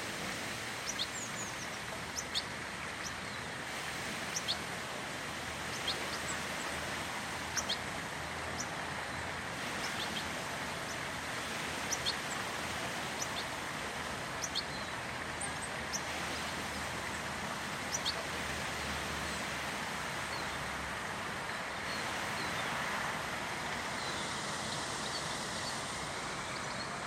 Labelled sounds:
European Goldfinch (Carduelis carduelis)
- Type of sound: call